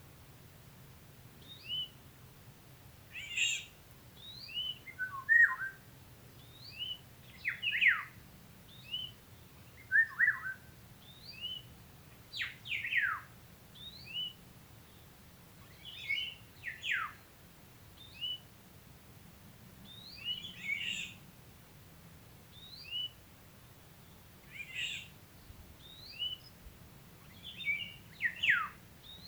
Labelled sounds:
Eurasian Golden Oriole (Oriolus oriolus)